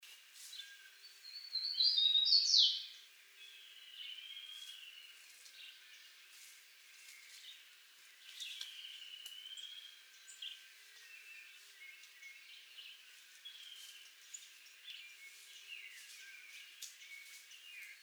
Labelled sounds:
Fan-tailed Warbler (Basileuterus lachrymosus)
- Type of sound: call, song
- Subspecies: lachrymosus
- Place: Limonar, near El Triunfo, Chiapas, Mexico
- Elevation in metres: 900
- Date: 2015-03-28 10:43
- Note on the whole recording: singing, quiet calls around a couple of songs, singing from on or near the ground while foraging; last call in flight; song at 4:43 a blow out when it appeared right in front of my mic; songs thereafter much better than in first half, widely spaced, then good calls after 7:21